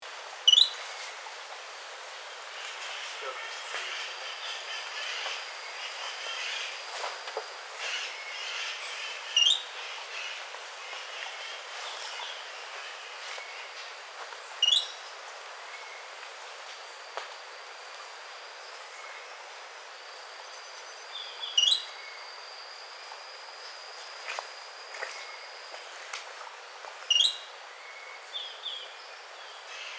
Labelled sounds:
Scale-crested Pygmy Tyrant (Lophotriccus pileatus)
- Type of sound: song
- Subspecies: squamaecrista
- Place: Buenaventura Reserve, El Oro, Ecuador
- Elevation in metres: 1000
- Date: 2007-12-30 08:00